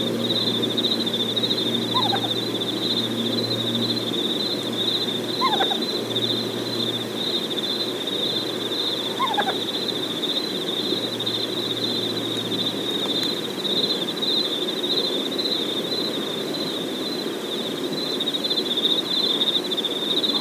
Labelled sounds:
Western Screech Owl (Megascops kennicottii)